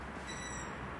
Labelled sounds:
Long-eared Owl (Asio otus)
- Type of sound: call
- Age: juvenile
- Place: Park Jordana, Kraków, małopolskie, Poland
- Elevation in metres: 10
- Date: 2015-04-16 22:00